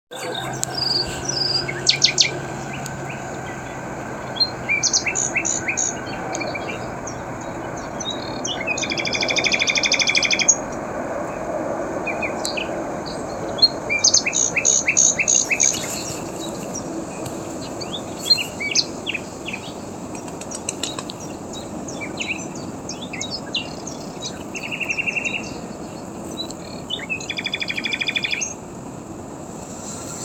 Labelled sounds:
Common Nightingale (Luscinia megarhynchos)
- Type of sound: song
- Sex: male
- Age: adult
- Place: Harburg (near Stelle), Lower Saxony, Germany
- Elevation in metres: 0
- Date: 2021-05-09 16:50
- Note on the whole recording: Background noise caused by nearby train traffic